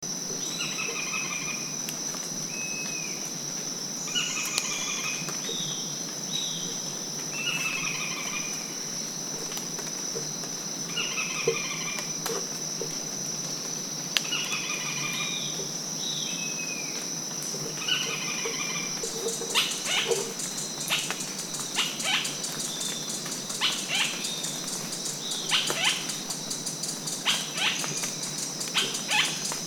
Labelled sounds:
White-eyed Foliage-gleaner (Automolus leucophthalmus)
- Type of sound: call, song
- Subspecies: leucophthalmus
- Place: RPPN Estação Veracel, Porto Seguro, Bahia, Brazil
- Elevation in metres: 90
- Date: 2015-08-28 07:00
- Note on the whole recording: FCF01470 - Fonoteca Casa da Floresta